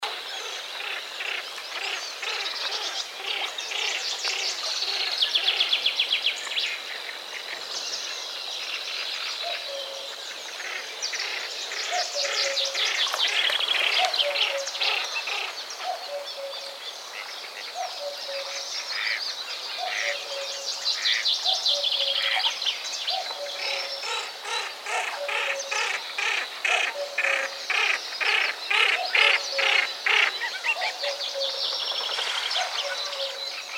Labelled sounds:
Common Pochard (Aythya ferina)
- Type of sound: call, courtship
- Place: Podgrodzie, Powiat policki, Zachodniopomorskie, Poland
- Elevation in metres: 0
- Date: 2022-05-06 09:30